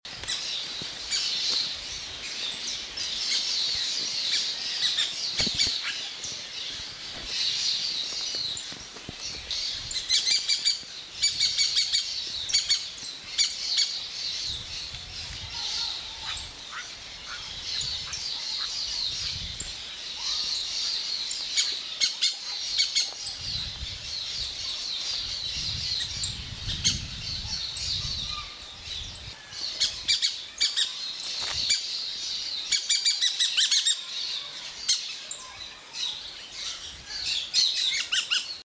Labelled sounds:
White-eared Parakeet (Pyrrhura leucotis)
- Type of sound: call, song
- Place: Linhares, Espirito Santo, Brazil
- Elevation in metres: 50
- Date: 2013-02-03 10:30